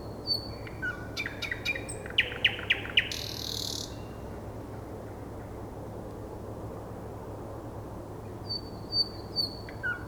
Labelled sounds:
Thrush Nightingale (Luscinia luscinia)
- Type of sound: song